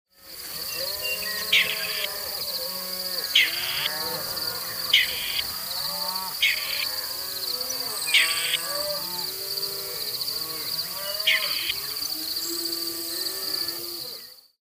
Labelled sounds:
Grey Partridge (Perdix perdix)
- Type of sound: call
- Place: Grand River NG (near Lodgepole), Perkins County, South Dakota, United States
- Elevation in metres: 800
- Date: 2015-05-26 09:04